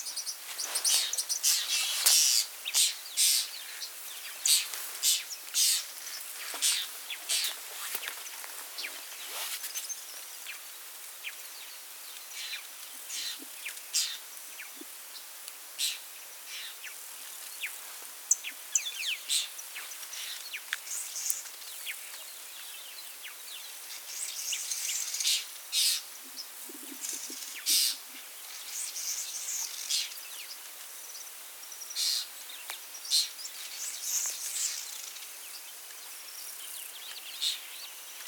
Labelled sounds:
Yellow-billed Oxpecker (Buphagus africanus)
- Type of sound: call
- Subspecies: africanus
- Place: Meru National Park, Meru County, Kenya
- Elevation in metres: 700
- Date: 2024-03-09 12:11